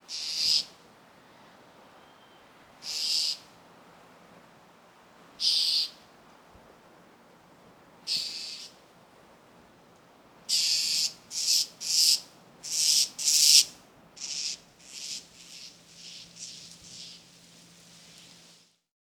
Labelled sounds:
Northern Mockingbird (Mimus polyglottos)
- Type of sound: alarm call
- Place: Harbor Island (near Dunmore Town), Harbour Island, Bahamas
- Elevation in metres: 20
- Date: 2018-05-19 07:00